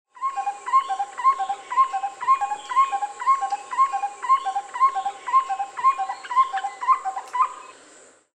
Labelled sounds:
Black-collared Barbet (Lybius torquatus)
- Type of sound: song
- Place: Shakawe River Lodge area, Botswana
- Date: 2016-11-19 16:00